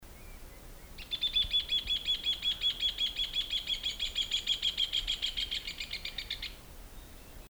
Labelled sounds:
Rufous Hornero (Furnarius rufus)
- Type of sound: song
- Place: Campo Avalos, Casco Cambai, Monte Caseros, Corrientes, Argentina
- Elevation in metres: 80
- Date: 2010-08-18